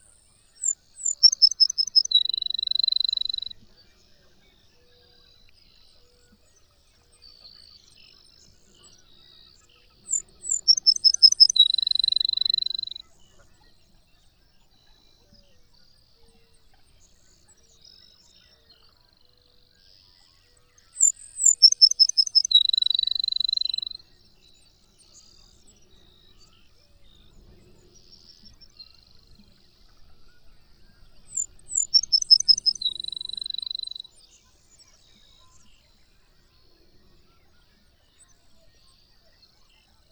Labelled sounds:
Baird's Sparrow (Centronyx bairdii)
- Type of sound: song